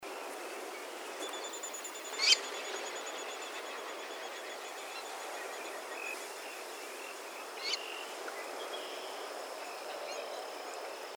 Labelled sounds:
Black-bellied Whistling Duck (Dendrocygna autumnalis)
- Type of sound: flight call
- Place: Broussard Beach, Cameron, Louisiana, United States
- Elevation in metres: 0
- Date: 2015-04-20 19:00